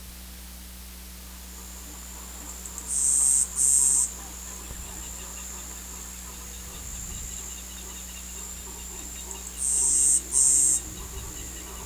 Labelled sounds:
Yellow-browed Sparrow (Ammodramus aurifrons)
- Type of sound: song
- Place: Finca La Bretaña, Vereda Guaracuara, San Luis de Palenque, Casanare, Colombia
- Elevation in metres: 190
- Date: 2012-07-06 06:35
- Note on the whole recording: Sabana, 12m mic.Reference:OHMJPLAB1535